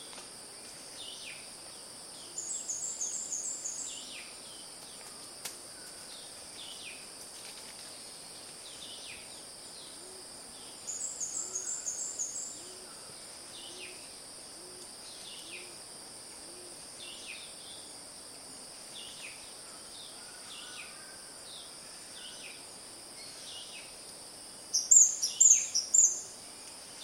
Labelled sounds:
Blue-cheeked Flowerpecker (Dicaeum maugei)
- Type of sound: song
- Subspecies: maugei
- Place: Mt Taur, ROmang Island, Maluku Barat Daya, Maluku, Indonesia
- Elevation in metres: 400
- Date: 2010-10-17 09:00